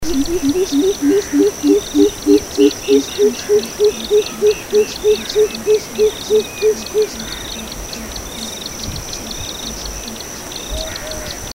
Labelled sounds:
Greater Coucal (Centropus sinensis)
- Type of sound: song
- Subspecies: sinensis
- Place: Sultanpur Bird Sanctuary, India
- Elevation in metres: 200
- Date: 2011-03-06
- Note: Two birds in tall grass and low trees